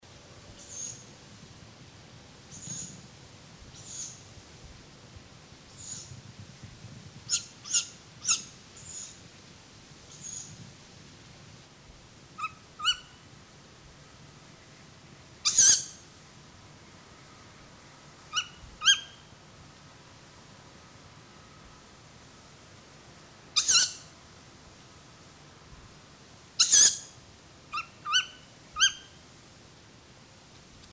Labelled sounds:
Tawny Owl (Strix aluco)
- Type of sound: call
- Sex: female
- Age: adult
- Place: Fairyhill, Denmark
- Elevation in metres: 25
- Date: 1982-05-24
- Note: Tape ref. 1A 79-135